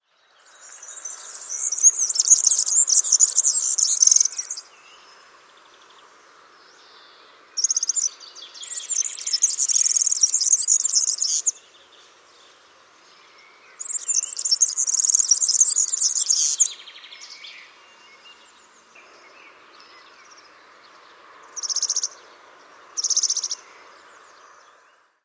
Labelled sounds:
European Serin (Serinus serinus)
- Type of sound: song
- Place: Moirans, France
- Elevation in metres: 200
- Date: 2000-04-23